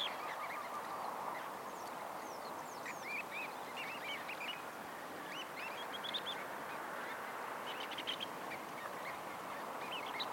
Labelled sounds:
Dunlin (Calidris alpina)
- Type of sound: call